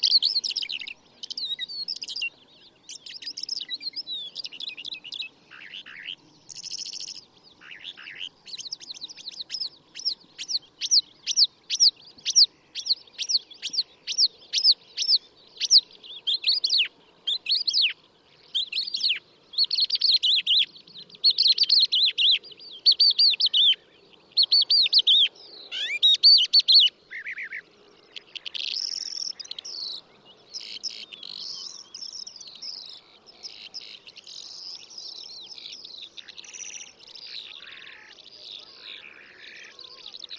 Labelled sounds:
Calandra Lark (Melanocorypha calandra)